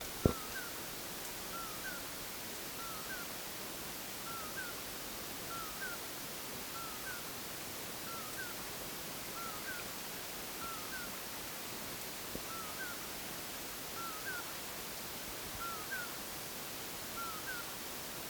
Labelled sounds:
Common Poorwill (Phalaenoptilus nuttallii)
- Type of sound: song
- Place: Bear Canyon, Pryor Mountains, Carbon County, Montana, United States
- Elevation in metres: 1600
- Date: 2017-05-19 21:25